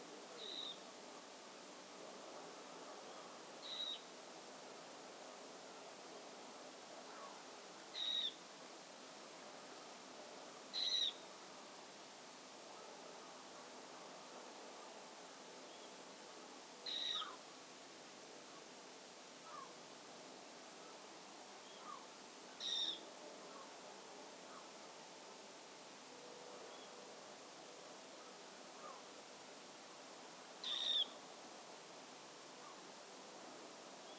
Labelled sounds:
Dunlin (Calidris alpina)